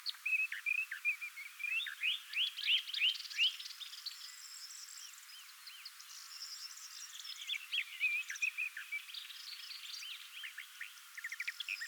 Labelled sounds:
Eastern Orphean Warbler (Curruca crassirostris)
- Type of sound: song
- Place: Akseki, Antalya Province, Turkey
- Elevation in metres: 1400
- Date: 2014-05-11 11:00
- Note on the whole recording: Audiocity used, amplify and highpass applied